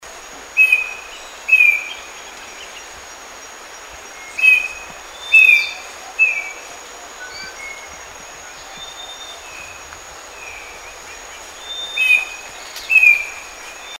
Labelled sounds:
Chestnut-backed Antbird (Poliocrania exsul)
- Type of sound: song
- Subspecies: occidentalis
- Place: Bosque del Rio Tigre Lodge, Osa Peninsula, Costa Rica
- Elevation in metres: 130
- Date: 2014-01-22 11:00